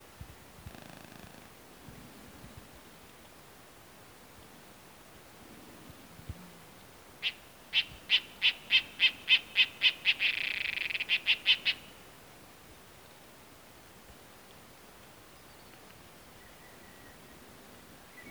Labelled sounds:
White-cheeked Cotinga (Zaratornis stresemanni)
- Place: Polylepis Quispicocha, Apurímac, Peru
- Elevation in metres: 4000
- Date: 2021-09-25 07:30